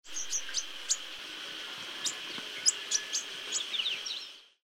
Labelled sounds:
Crimson Sunbird (Aethopyga siparaja)